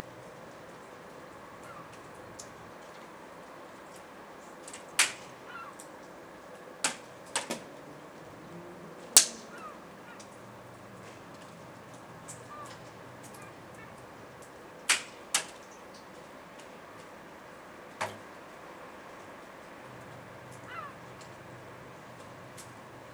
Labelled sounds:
Yellow-legged Gull (Larus michahellis)
- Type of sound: call, flight call, nocturnal flight call
- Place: Résidence Bichat (near Châlons-en-Champagne), Marne, Grand Est, France
- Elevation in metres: 90
- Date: 2024-03-29 22:00